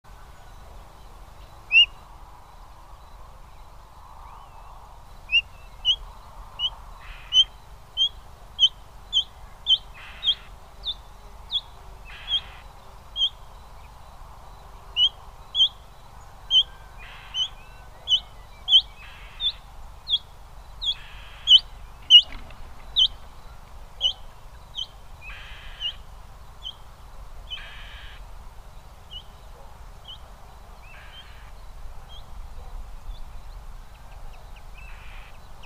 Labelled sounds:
Black-winged Kite (Elanus caeruleus)
- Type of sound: call, flight call
- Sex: female, male
- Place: espartinas, sevilla, andalucía, Spain
- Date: 2017-02-26
- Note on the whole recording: Pareja de elanio azul que cría en un olivar avandonado cerca del pueblo donde la gente va a pasear y a sacar sus mascotas. Las voces han sido recogidas colocando pequeñas grabadoras en las atalayas donde el macho ofrece presas a la hembra para alimentar a los pollos. En el momento de la grabación hay en el nido cuatro crías ya vestidas pero que aún no han saltado de él